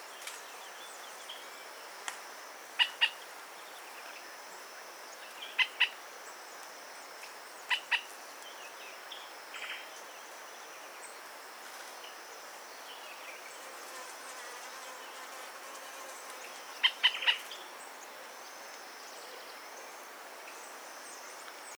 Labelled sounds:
Cabanis's Spinetail (Synallaxis cabanisi)
- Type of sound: song